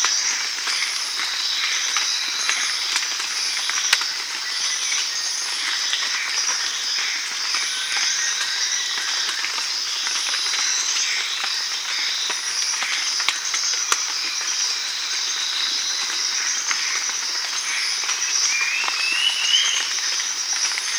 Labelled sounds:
Olivaceous Flatbill (Rhynchocyclus olivaceus)
- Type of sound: song